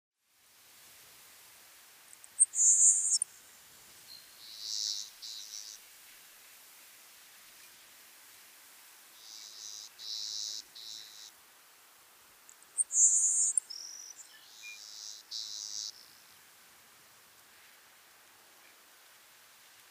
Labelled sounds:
LeConte's Sparrow (Ammospiza leconteii)
- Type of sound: song
- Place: Lostwood NWR, Burke County, North Dakota, United States
- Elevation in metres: 700
- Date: 2015-05-29 08:26